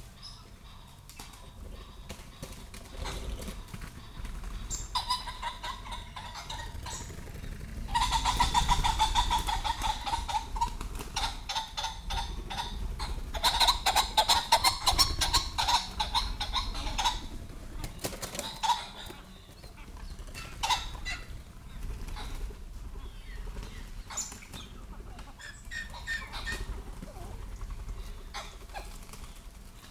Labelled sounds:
Common Pheasant (Phasianus colchicus)